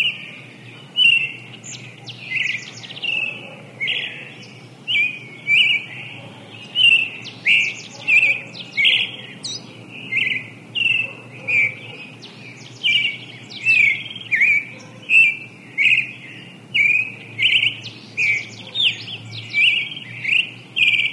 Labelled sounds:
Creamy-bellied Thrush (Turdus amaurochalinus)
- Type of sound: song